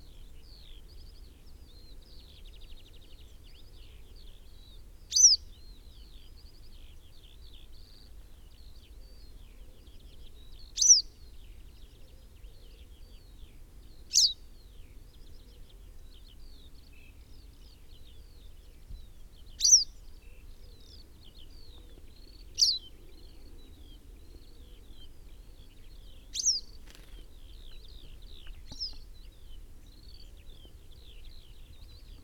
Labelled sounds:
Western Yellow Wagtail (Motacilla flava)